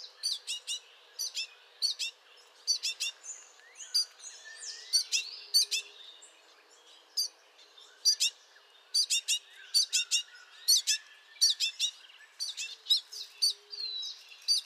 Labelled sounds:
Black-headed Siskin (Spinus notatus)
- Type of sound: call